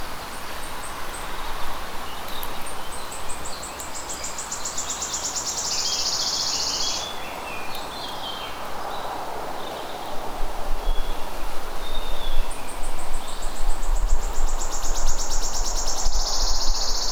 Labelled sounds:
Wood Warbler (Phylloscopus sibilatrix)
- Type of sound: call, song
- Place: Gyvelstien, Skagen, Frederikshavn Municipality, North Denmark Region, Denmark
- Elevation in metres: 10
- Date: 2023-06-10 07:00